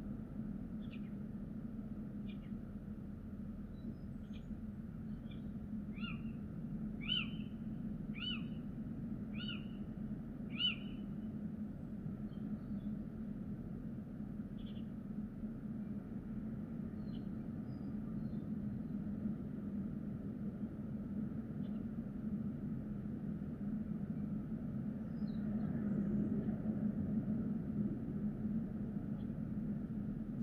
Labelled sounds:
Little Owl (Athene noctua)